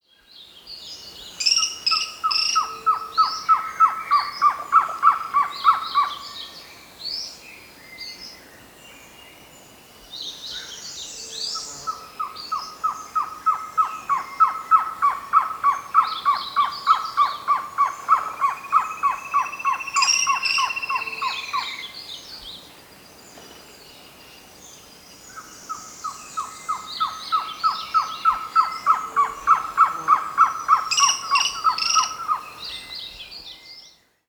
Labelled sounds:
Surucua Trogon (Trogon surrucura)
- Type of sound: song
- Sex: male
- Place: Libertador General San Martín Department, Misiones, Misiones Province, Argentina
- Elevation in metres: 170
- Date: 2020-09-17 09:30